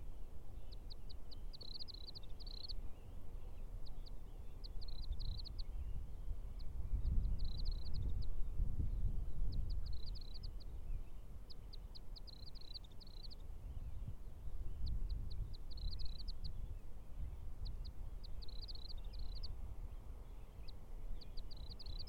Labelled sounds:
Buff-winged Cinclodes (Cinclodes fuscus)
- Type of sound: song